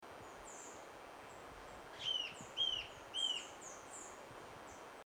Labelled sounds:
Grey-capped Tyrannulet (Phyllomyias griseocapilla)
- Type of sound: call
- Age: adult
- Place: São José dos Campos, São Paulo, Brazil
- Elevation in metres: 1400
- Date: 2020-05-30 07:00